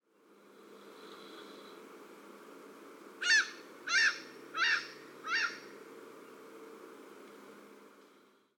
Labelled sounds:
Common Gull (Larus canus)
- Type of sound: nocturnal flight call
- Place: Coulaines, Sarthe, Pays de la Loire, France
- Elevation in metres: 50
- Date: 2022-07-27 05:30